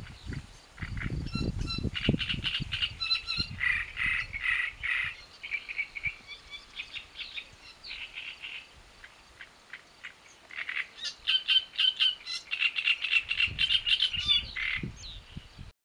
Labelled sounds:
Great Reed Warbler (Acrocephalus arundinaceus)
- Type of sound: song